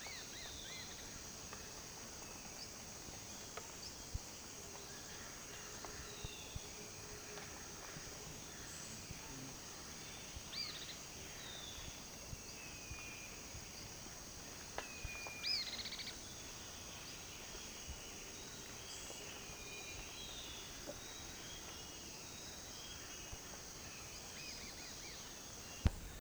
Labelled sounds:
White-ringed Flycatcher (Conopias albovittatus)